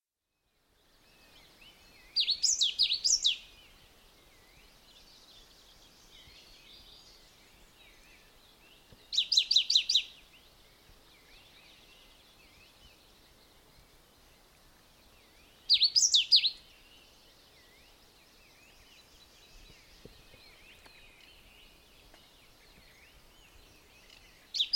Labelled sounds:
Martens's Warbler (Phylloscopus omeiensis)
- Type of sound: song
- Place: Lama Monastery, nr Wolong, Sichuan, China
- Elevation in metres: 2200
- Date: 2015-05-29 10:00